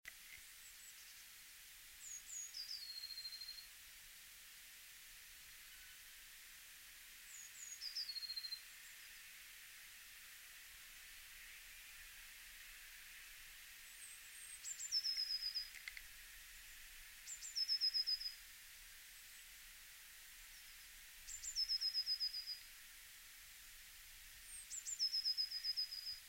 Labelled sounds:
Eurasian Blue Tit (Cyanistes caeruleus)
- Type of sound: song
- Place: Ammersee-Ammer River mouth trails, Oberbayern, Bayern, Germany
- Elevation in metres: 550
- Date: 2017-01-27 14:00